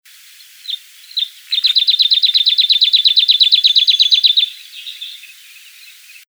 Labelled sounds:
Grey Emutail (Bradypterus seebohmi)
- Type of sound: song
- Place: Ranomafana National Park, Amboditanimana, Madagascar
- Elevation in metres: 1200
- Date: 2012-11-14